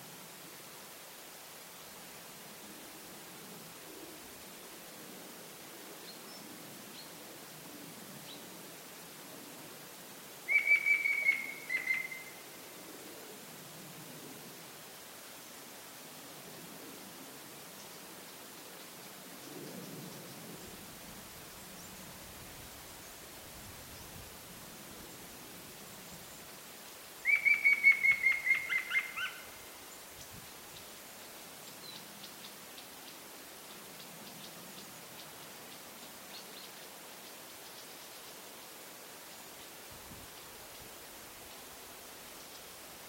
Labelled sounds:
Grey-headed Woodpecker (Picus canus)
- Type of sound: call